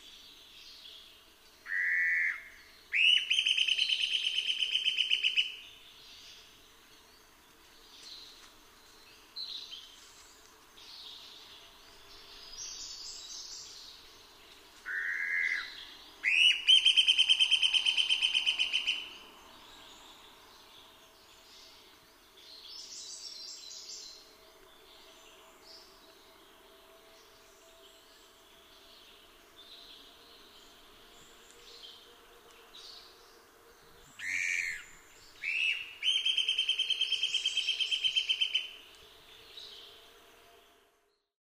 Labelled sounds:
White-breasted Mesite (Mesitornis variegatus)
- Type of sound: song